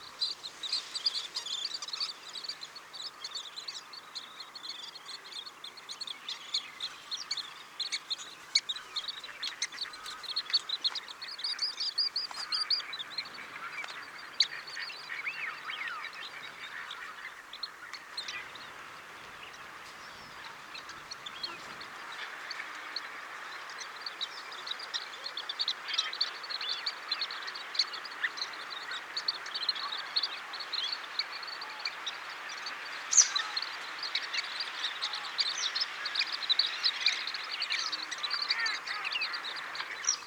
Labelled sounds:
Little Stint (Calidris minuta)
- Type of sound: flight call
- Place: Zavkhan, Uvs, Mongolia
- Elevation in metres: 1100
- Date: 2022-09-05 18:30